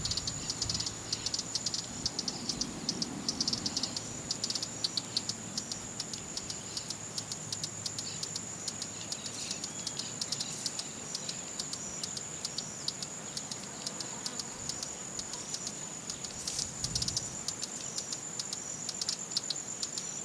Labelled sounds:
Green Kingfisher (Chloroceryle americana)